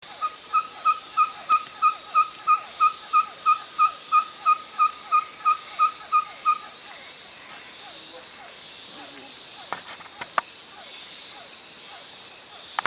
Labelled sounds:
Ferruginous Pygmy Owl (Glaucidium brasilianum)
- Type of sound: song
- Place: Patrocínio, Minas Gerais State, Brazil
- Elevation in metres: 950